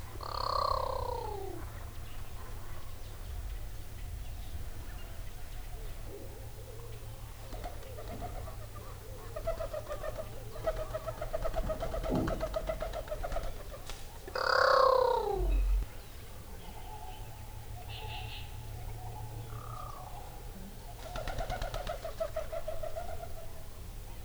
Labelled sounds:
Mourning Collared Dove (Streptopelia decipiens)
- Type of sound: call, wingbeats
- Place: Bahr Rosa, Barh Azoum, Salamat, Chad
- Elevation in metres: 420
- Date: 2024-02-10 06:50